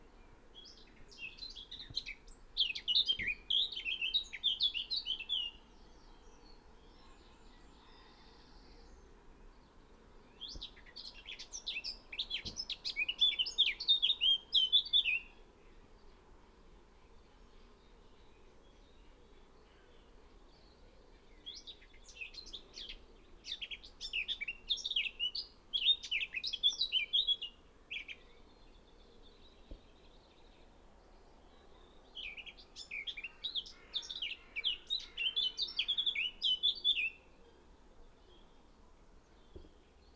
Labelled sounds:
Eurasian Blackcap (Sylvia atricapilla)
- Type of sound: song
- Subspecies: atricapilla
- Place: Ryedale District (near West Lutton), North Yorkshire, England, United Kingdom
- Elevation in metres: 100
- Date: 2021-05-02 06:55